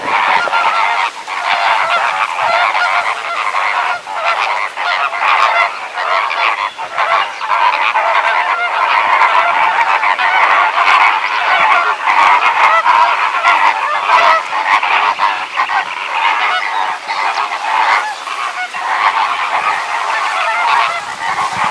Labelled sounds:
Greater Flamingo (Phoenicopterus roseus)
- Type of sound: flight call
- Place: Vauvert, Gard, Languedoc-Roussillon, France
- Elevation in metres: 0
- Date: 2017-05-19 21:30